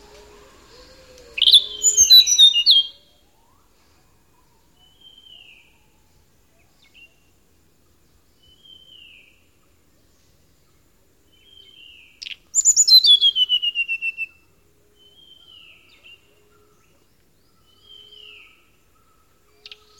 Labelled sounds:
Hill Blue Flycatcher (Cyornis whitei)
- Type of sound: song
- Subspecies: lekhakuni
- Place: Khao Yai National Park, Nakhon Ratchasima, Thailand
- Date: 1991-04-15 07:00